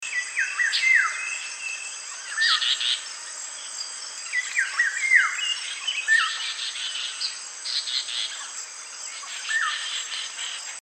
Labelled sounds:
Rufous-bellied Tit (Melaniparus rufiventris)
- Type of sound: call
- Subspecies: masukuensis
- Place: Dzalamyama - s of lodge nr dambo, Central Region, Malawi
- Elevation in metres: 1200
- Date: 2015-12-12 15:55